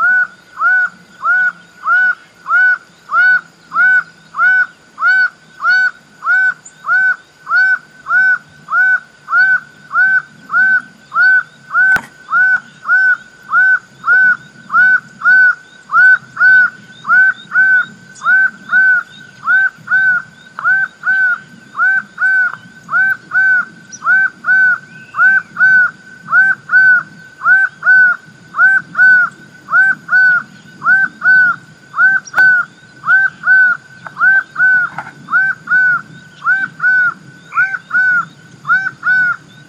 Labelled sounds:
Laughing Falcon (Herpetotheres cachinnans)
- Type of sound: song